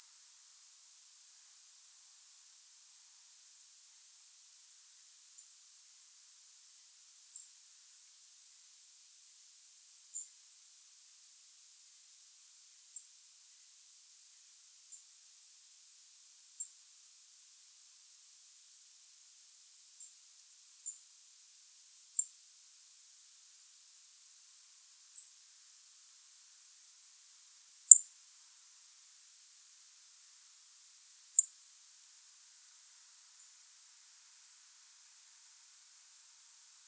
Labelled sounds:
Song Thrush (Turdus philomelos)
- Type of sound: flight call, nocturnal flight call
- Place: Arnhem, Arnhem, Gelderland, Netherlands
- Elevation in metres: 10
- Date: 2019-10-13 02:28
- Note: multiple birds migrating at night